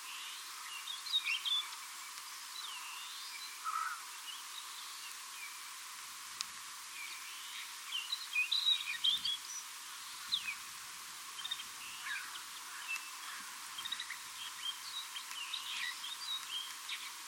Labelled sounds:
Snow Bunting (Plectrophenax nivalis)
- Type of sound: song
- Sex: male
- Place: Straumsbukta SNI, Norway
- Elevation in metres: 10
- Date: 2014-04-08 07:00
- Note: H4n longterm recording (ab. 10 hours) Parabola self-made mics in stereo